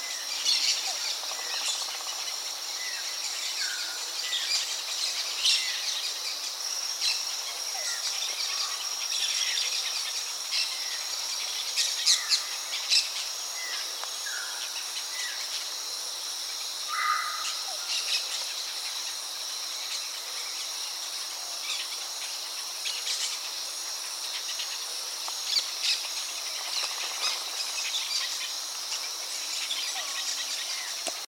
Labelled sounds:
Tui Parakeet (Brotogeris sanctithomae)
- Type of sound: call